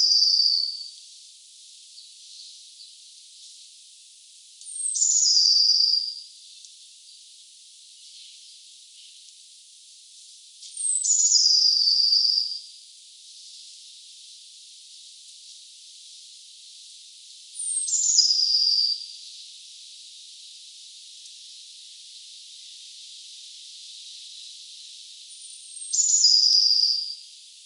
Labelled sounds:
Eurasian Blue Tit (Cyanistes caeruleus)
- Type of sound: song